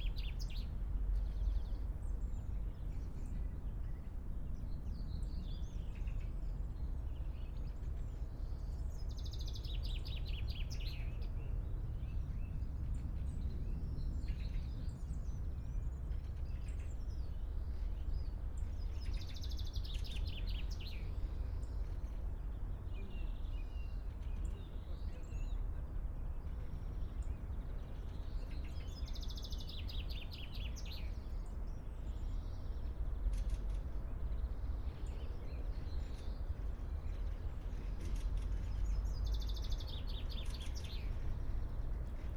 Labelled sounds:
Common Chaffinch (Fringilla coelebs)
- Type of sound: song